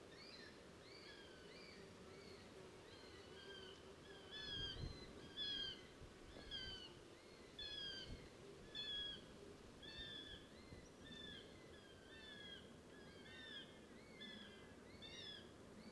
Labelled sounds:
Eurasian Sparrowhawk (Accipiter nisus)
- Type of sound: begging call